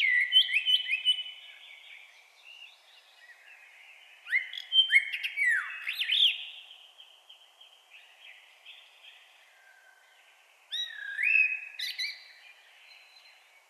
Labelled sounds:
Chinese Blackbird (Turdus mandarinus)